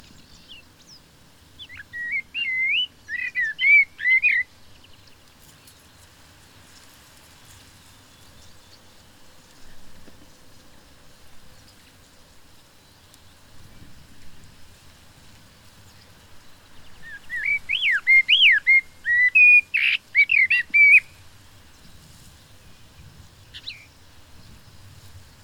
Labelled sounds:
Common Blackbird (Turdus merula)
- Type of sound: song
- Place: Montmartin-en-Graignes, Manche, Normandie, France
- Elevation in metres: 0
- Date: 2019-04-25 20:00